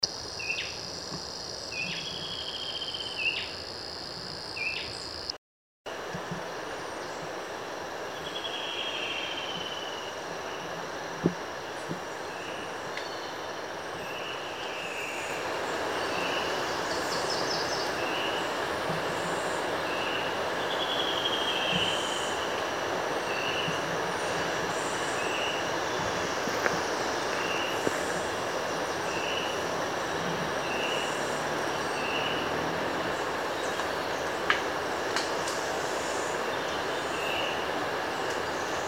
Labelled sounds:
Yellow-breasted Antwren (Herpsilochmus axillaris)
- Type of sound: song
- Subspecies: senex
- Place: Ibagué, Tolima, Colombia
- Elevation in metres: 2100
- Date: 2020-06-17 15:30
- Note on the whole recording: Probablemente el primer registro de la especie para el departamento del Tolima y la zona central del flanco oriental de de la cordillera central